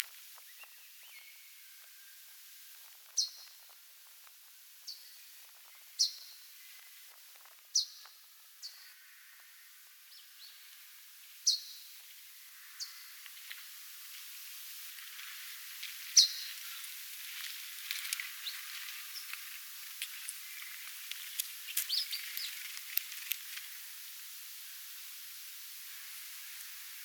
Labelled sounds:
Sinai Rosefinch (Carpodacus synoicus)
- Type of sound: call
- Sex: female, male
- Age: adult
- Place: Wadi Rum Village, Quairah District, Aqaba Governorate, Jordan
- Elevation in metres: 1100
- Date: 2022-04-26 11:20
- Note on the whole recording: Several individuals calling in small canyon with small amount of water in Wadi Rum desert area